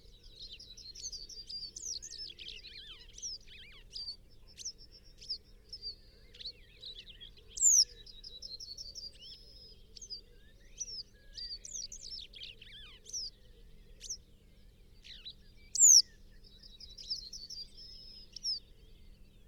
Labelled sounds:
Western Yellow Wagtail (Motacilla flava)